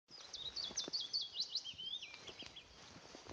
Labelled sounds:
Willow Warbler (Phylloscopus trochilus)
- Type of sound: song
- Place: Gmina Białowieża (near Białowieża), hajnowski, podlaskie, Poland
- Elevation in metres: 170
- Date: 2018-04-22 07:00